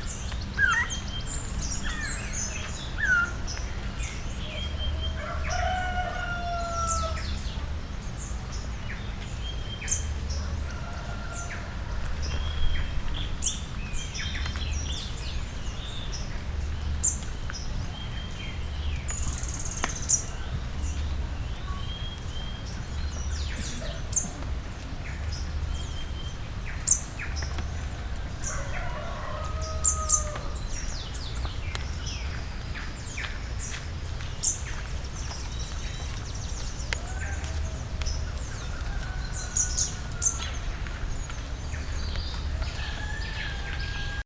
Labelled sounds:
Chestnut-capped Warbler (Basileuterus delattrii)
- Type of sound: call